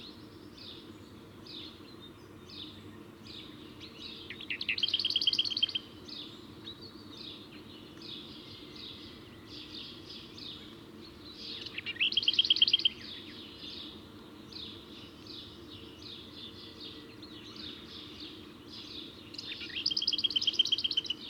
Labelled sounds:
Lesser Whitethroat (Curruca curruca)
- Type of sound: song